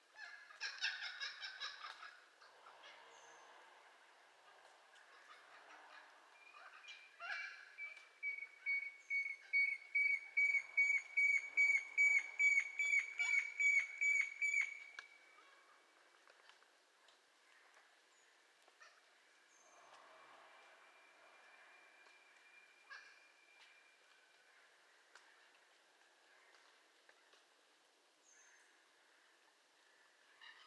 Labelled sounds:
Eared Quetzal (Euptilotis neoxenus)
- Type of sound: song